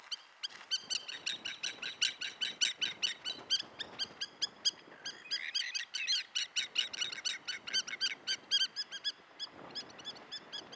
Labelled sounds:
Spur-winged Lapwing (Vanellus spinosus)
- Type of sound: call
- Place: Dahab, South Sinai Governorate, Lagoon and surrounding wasteland, Egypt
- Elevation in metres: 10
- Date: 2024-03-06 10:02